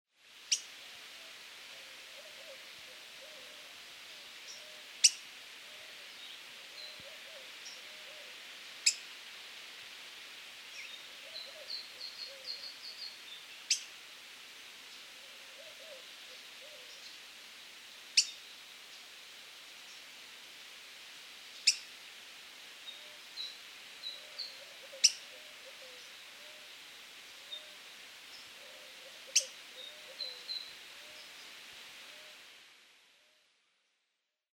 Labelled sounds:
Black-headed Grosbeak (Pheucticus melanocephalus)
- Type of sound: call
- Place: Empire Gulch, Pima Co., AZ, United States
- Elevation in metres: 1300
- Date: 2011-05-31 08:14